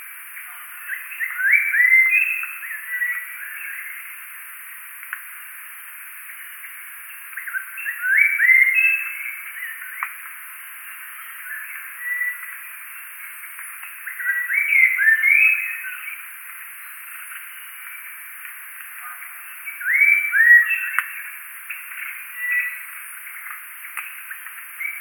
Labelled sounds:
Tanzanian Illadopsis (Illadopsis distans)
- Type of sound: song